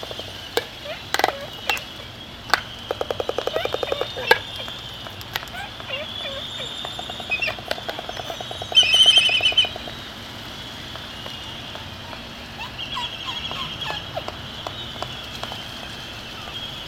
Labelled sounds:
Laysan Albatross (Phoebastria immutabilis)